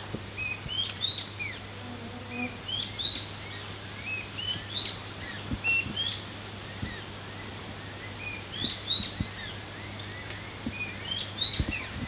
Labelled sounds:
Amazonian Streaked Antwren (Myrmotherula multostriata)
- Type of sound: song
- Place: Cocha Cashu Biological Station, Manu National Park, Peru
- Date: 2001-08-17
- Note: 4 series of 4 notes, 4th possibly contributed by female. Habitat: Evergreen lowland forest, Flood plain forest. Ref: CC3A90